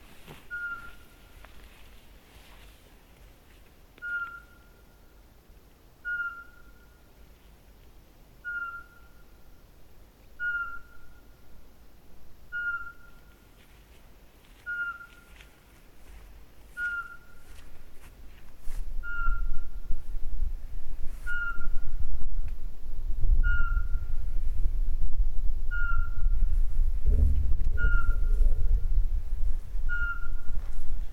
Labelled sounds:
Eurasian Pygmy Owl (Glaucidium passerinum)